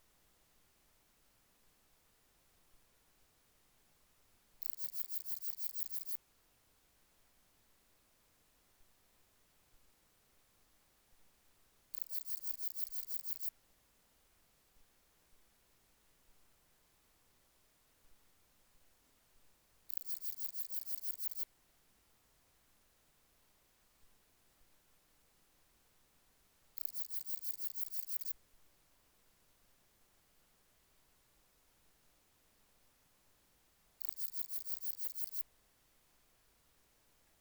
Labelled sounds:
Akarnanika Greek Bush-cricket (Parnassiana nigromarginata)
- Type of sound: calling song